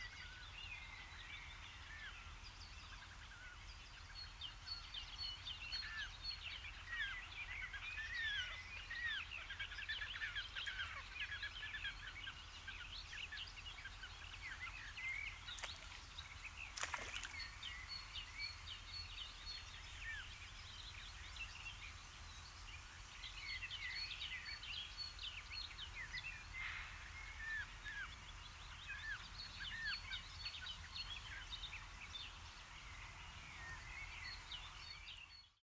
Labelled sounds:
Horned Grebe (Podiceps auritus)